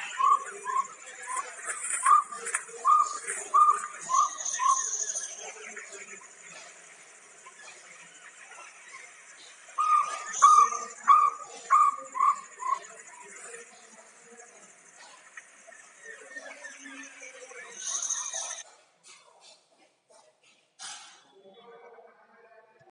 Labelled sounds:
Jungle Owlet (Glaucidium radiatum)